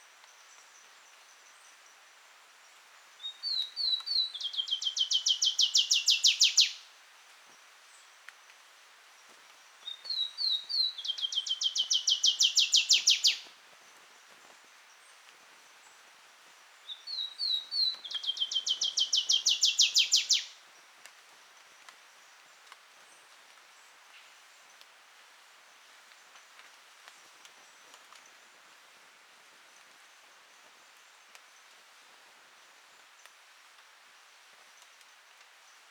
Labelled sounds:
Buff-rumped Warbler (Myiothlypis fulvicauda)
- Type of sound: song